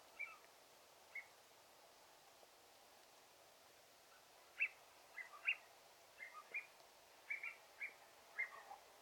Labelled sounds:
Eurasian Wigeon (Mareca penelope)
- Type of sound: nocturnal flight call
- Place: Ljuder, Lessebo Municipality, Kronobergs län, Sweden
- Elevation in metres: 150
- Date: 2023-04-03 22:00